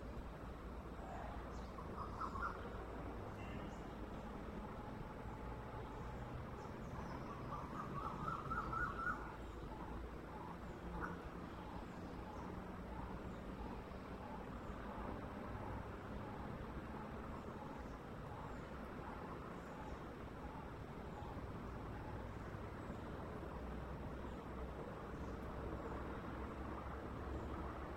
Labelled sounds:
Asian Koel (Eudynamys scolopaceus)
- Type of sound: song
- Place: Sirimalwatta, Kandy, Central Province, Sri Lanka
- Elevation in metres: 460
- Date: 2013-12-02 06:00